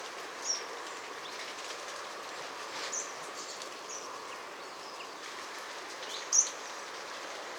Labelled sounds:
Yellow-browed Warbler (Phylloscopus inornatus)
- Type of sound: call
- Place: Audinghen, Pas-de-Calais, Hauts-de-France, France
- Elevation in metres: 60
- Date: 2020-10-03 07:30